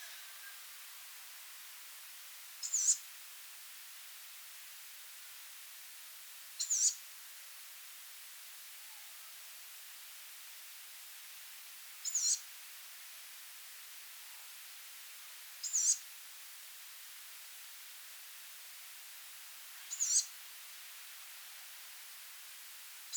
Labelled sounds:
Tawny Owl (Strix aluco)